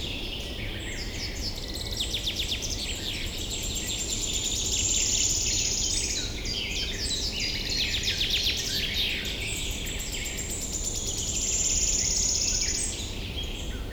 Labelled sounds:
Wood Warbler (Phylloscopus sibilatrix)
- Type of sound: song